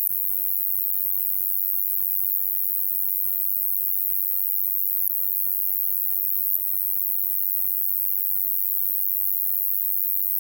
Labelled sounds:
Large Conehead (Ruspolia nitidula)
- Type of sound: calling song